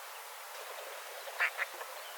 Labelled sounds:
Northern Shoveler (Spatula clypeata)
- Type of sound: flight call
- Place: Arrondissement de Mont-de-Marsan (near Cazères-sur-l'Adour), Landes, Nouvelle-Aquitaine, France
- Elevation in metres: 70
- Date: 2023-03-12 12:00